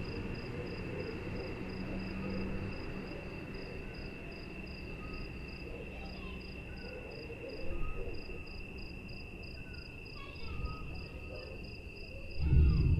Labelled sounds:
Eurasian Scops Owl (Otus scops)
- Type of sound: song